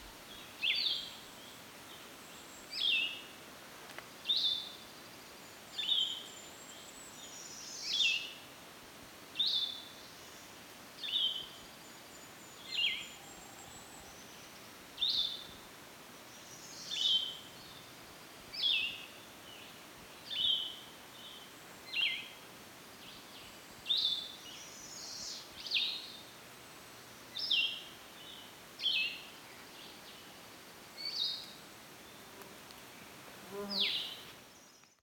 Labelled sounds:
Blue-headed Vireo (Vireo solitarius)
- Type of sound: song